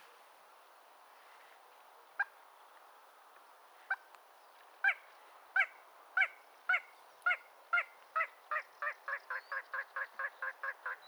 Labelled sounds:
Little Crake (Zapornia parva)
- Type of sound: song